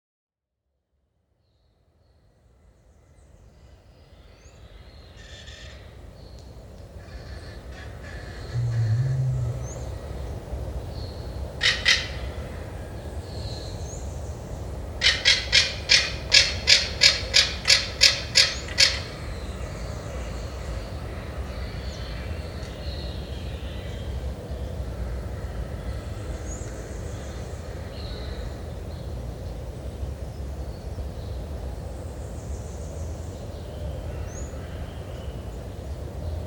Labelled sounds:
Crested Caracara (Caracara plancus)
- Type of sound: song
- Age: adult
- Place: Zoológico Municipal de Guarulhos, Guarulhos, São Paulo, Brazil
- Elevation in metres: 750
- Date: 2020-08-25 09:30
- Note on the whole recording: A bird interacting with captive individuals. Bird recorded with cell phone and homemade parabolic